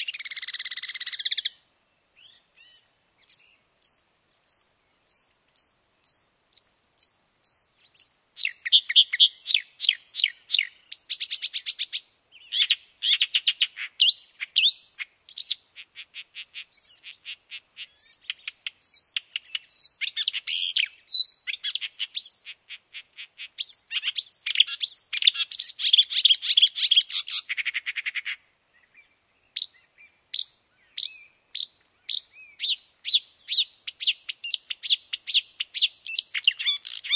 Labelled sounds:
Marsh Warbler (Acrocephalus palustris)